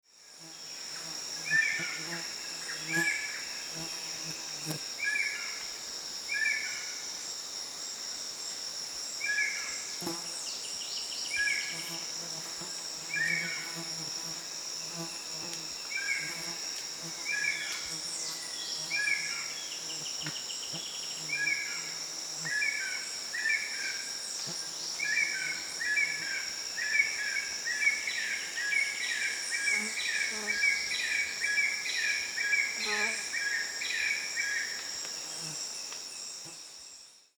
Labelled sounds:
Black Nunbird (Monasa atra)
- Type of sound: song
- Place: French Guiana Régina, montagne tortue, French Guiana
- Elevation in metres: 50
- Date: 2010-09-08